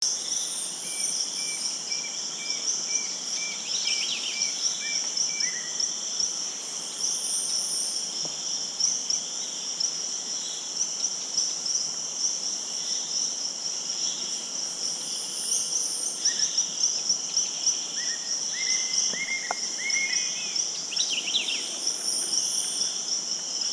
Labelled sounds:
Dusky-capped Greenlet (Pachysylvia hypoxantha)
- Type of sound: song
- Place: Cujubim, Rondônia, Brazil
- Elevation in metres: 110
- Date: 2014-11-07 06:30